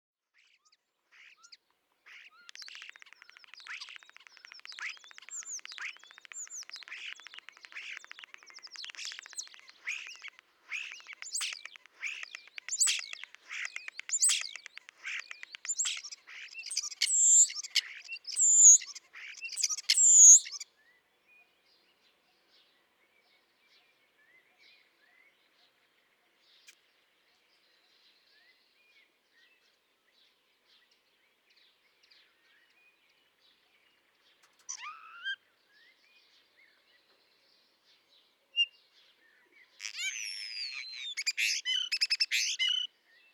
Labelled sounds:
Common Starling (Sturnus vulgaris)
- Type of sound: song
- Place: Bialowieza, Poland
- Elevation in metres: 170
- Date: 2016-05-09 05:07